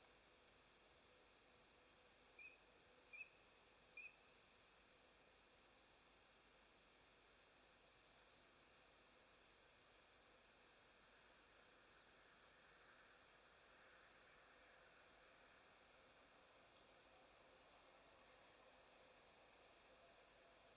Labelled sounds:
Eurasian Teal (Anas crecca)
- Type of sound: call, flight call, nocturnal flight call
- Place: Hov, Uppsala, Uppsala län, Sweden
- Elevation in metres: 30
- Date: 2020-04-21 23:35